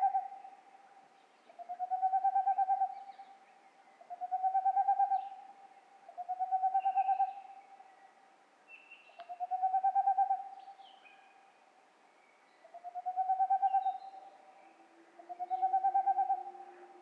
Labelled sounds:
Boreal Owl (Aegolius funereus)
- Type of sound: song